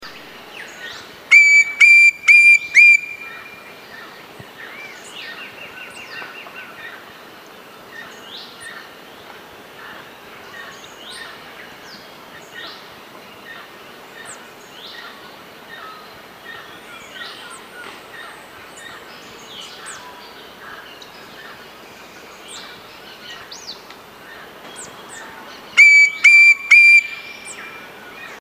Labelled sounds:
Ringed Woodpecker (Celeus torquatus)
- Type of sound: song
- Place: Manu Wildlife Centre, Madre de Dios, Peru
- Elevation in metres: 300
- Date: 2005-07-16